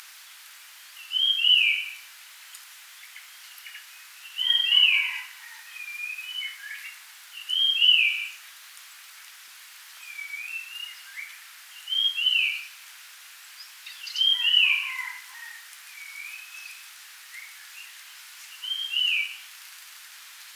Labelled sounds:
Puff-throated Babbler (Pellorneum ruficeps)
- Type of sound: song
- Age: adult
- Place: Khanong Phra, Pak Chong District, Nakhon Ratchasima, Thailand
- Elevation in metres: 440
- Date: 2024-02-10 09:56